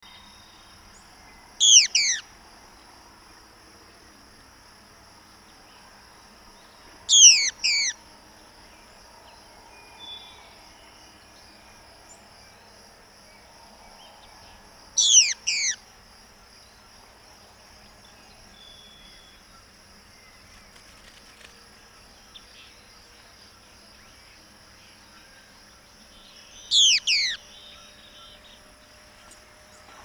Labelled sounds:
Plain-crested Elaenia (Elaenia cristata)
- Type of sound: call
- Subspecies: cristata
- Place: Pampa de San Lorenzo, Riberalta, Beni, Bolivia
- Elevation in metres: 160
- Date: 2013-08-30 08:00